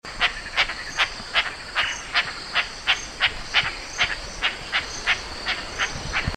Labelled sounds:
Lilac-breasted Roller (Coracias caudatus)
- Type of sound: Call
- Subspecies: caudatus
- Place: Mahango Game Park, Namibia
- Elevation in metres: 1000
- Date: 2009-11-21 8:09